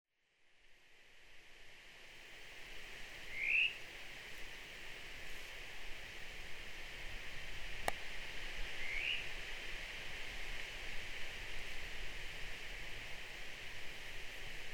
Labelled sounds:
Ruddy-capped Nightingale-Thrush (Catharus frantzii)
- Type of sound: call
- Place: Juayua, Sonsonate, El Salvador
- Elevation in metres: 1800
- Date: 2016-11-06